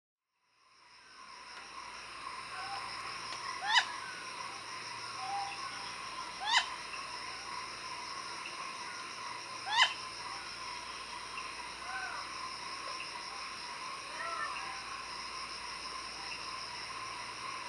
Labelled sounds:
Ryukyu Scops Owl (Otus elegans)
- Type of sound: call, song
- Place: Banna Park, Ishigaki-jima, Japan
- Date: 2015-05-27 5:00